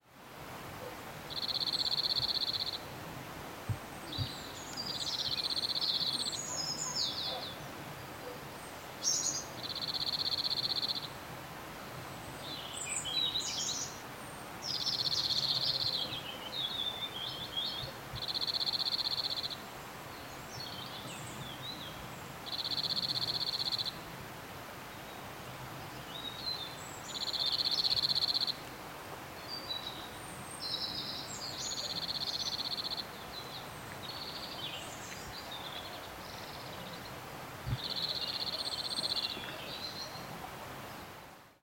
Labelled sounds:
Cirl Bunting (Emberiza cirlus)
- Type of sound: song
- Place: Alvega e Concavada (near Concavada), Abrantes, Santarém, Portugal
- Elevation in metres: 60
- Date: 2021-02-22 18:00